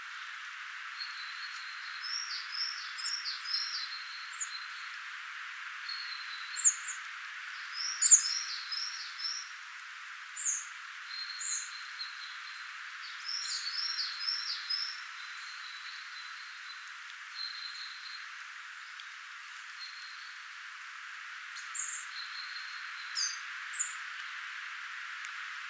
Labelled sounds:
Coal Tit (Periparus ater)